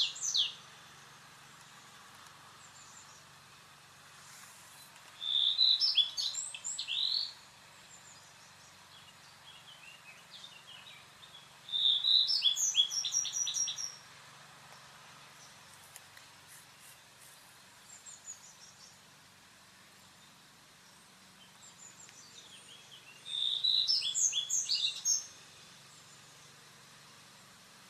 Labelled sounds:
Common Redstart (Phoenicurus phoenicurus)
- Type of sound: song